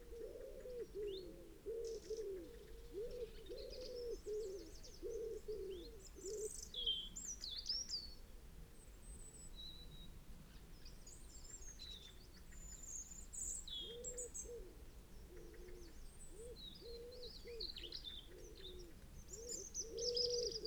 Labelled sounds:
European Robin (Erithacus rubecula)
- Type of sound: song